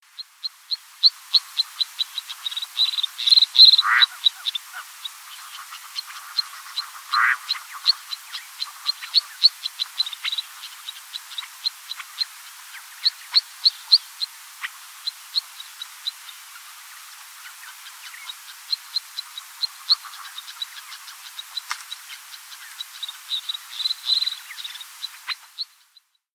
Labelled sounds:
Three-banded Plover (Charadrius tricollaris)
- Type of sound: call
- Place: Sibuya Private Reserve, Kenton on Sea, Eastern Cape, South Africa
- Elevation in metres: 40
- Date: 2017-06-29 08:57
- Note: Calling from the shore of a small pan